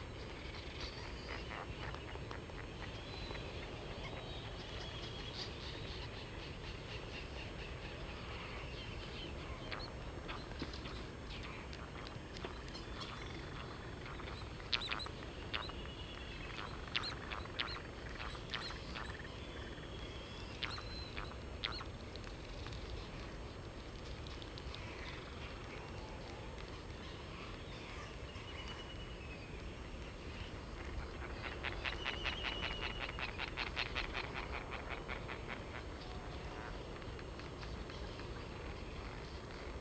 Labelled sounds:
White Tern (Gygis alba)
- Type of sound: call